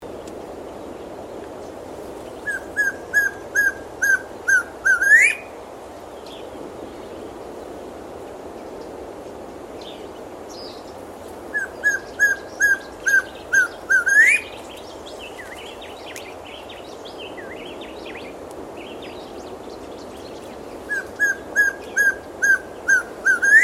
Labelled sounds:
Watkins's Antpitta (Grallaria watkinsi)
- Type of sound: song
- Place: Ayampe River Delta, Manabí, Ecuador
- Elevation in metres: 0
- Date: 2022-01-14 08:30